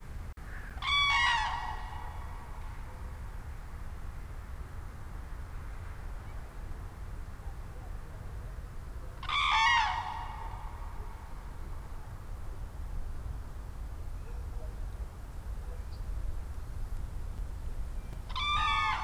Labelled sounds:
Common Crane (Grus grus)
- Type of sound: call
- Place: Dahme-Heideseen (near Heidesee), Brandenburg, Germany
- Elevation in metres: 40
- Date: 2014-08-13 07:04